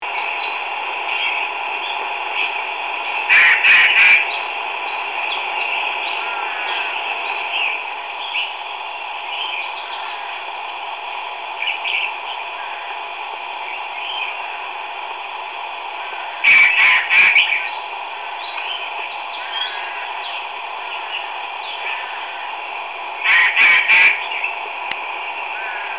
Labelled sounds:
Grey Treepie (Dendrocitta formosae)
- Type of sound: call
- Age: adult
- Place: Tsawlaw (near Rawngtsaw), Myitkyina, Kachin, Myanmar
- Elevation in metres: 750
- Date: 2009-05-10 06:00